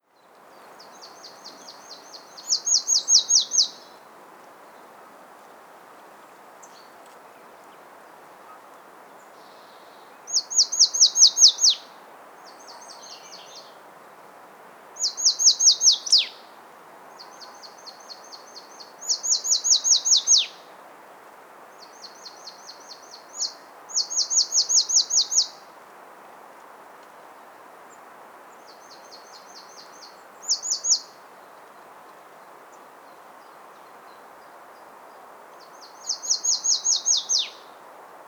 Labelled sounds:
Marsh Tit (Poecile palustris)
- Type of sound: call, song
- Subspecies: italicus
- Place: Mercantour National Park (near Breil-sur-Roya), Alpes-Maritimes, Provence-Alpes-Côte d'Azur, France
- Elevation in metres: 650
- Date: 2015-04-05 12:00
- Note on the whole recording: Two different songs from two males, one close, one distant, imitating each other. High pass filter (1500Hz, 6dB)